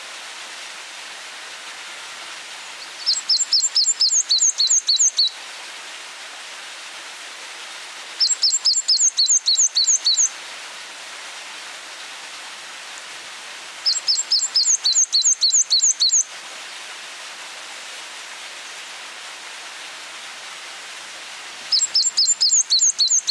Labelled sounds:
Coal Tit (Periparus ater)